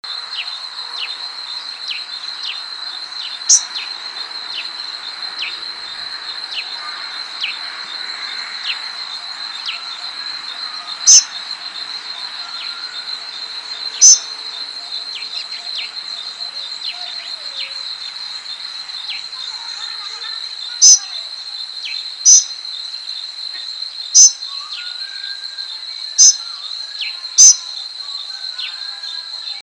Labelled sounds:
Little Weaver (Ploceus luteolus)
- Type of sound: call
- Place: Ouadiour, Gossas, Fatick, Senegal
- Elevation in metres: 30
- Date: 2015-10-10 10:34